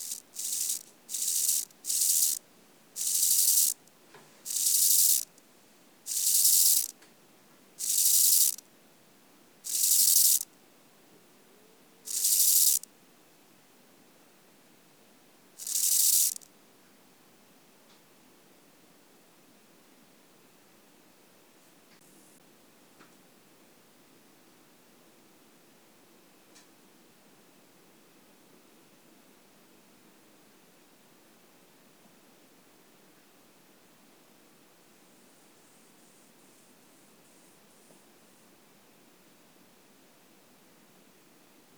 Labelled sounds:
Eisentraut's Bow-winged Grasshopper (Chorthippus eisentrauti)
- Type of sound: calling song